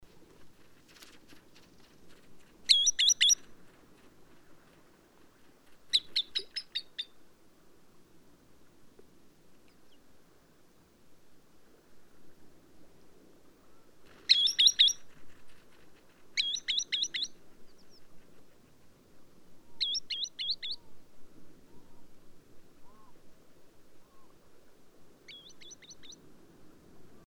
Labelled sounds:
Green Sandpiper (Tringa ochropus)
- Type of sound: call, wing sound, series of calls, take-off call
- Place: Bayankhongorijn Khukh Nuur, Mongolia
- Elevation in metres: 3100
- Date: 2013-06-01 08:24